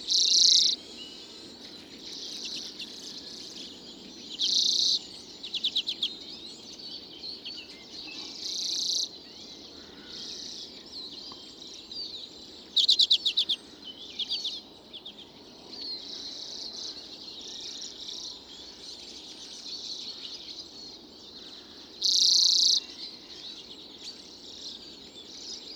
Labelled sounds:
Lesser Redpoll (Acanthis cabaret)